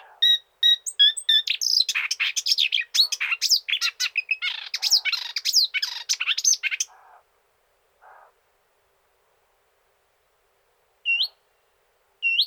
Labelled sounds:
Marsh Warbler (Acrocephalus palustris)
- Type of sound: song